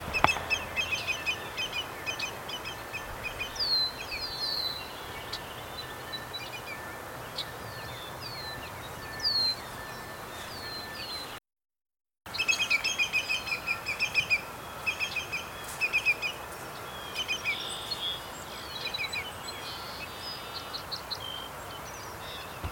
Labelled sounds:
Greater Yellowlegs (Tringa melanoleuca)
- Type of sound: Pew Series, call
- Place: Hawk Rise Sanctuary (near Linden), Union County, New Jersey, United States
- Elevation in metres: 0
- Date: 2020-04-24 07:00